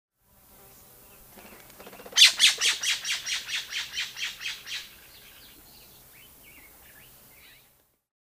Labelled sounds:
Woodhouse's Scrub Jay (Aphelocoma woodhouseii)
- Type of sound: flight call
- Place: Hunter Canyon, Cochise County, Arizona, United States
- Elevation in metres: 1600
- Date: 2019-07-29 08:14